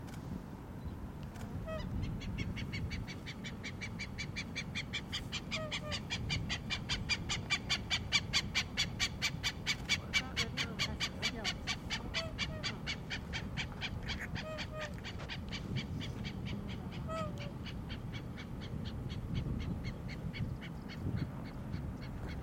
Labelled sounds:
Black-necked Stilt (Himantopus mexicanus)
- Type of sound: call
- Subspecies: knudseni
- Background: Nene (Branta sandvicensis)
- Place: Kauai County, Hawaii, United States
- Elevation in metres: 0
- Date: 2015-01-10 15:30